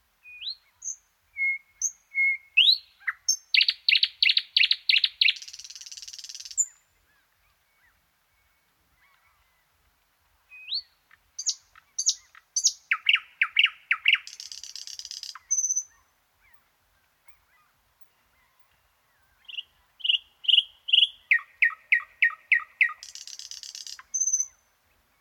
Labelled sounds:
Thrush Nightingale (Luscinia luscinia)
- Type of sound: song